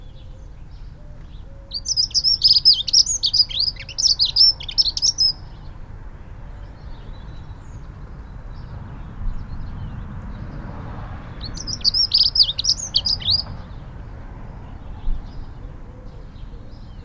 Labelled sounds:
Dunnock (Prunella modularis)
- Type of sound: song
- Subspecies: occidentalis
- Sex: male
- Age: adult
- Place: Ryedale District, (near Helperthorpe) North Yorkshire, England, United Kingdom
- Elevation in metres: 80
- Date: 2022-01-15 08:21
- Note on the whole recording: Dunnock song ... xlr sass upward pointing to Zoom H5 ... unattended time edited extended recording ... background noise